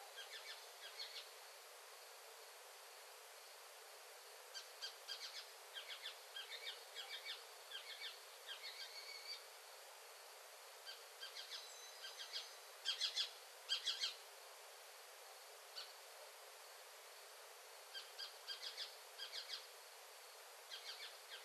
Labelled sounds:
Little Owl (Athene noctua)
- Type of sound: call